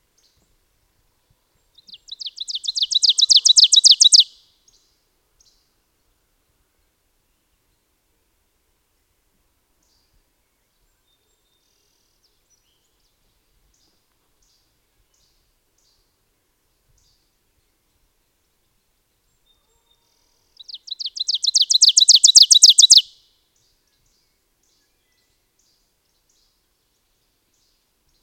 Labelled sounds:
Ovenbird (Seiurus aurocapilla)
- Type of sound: song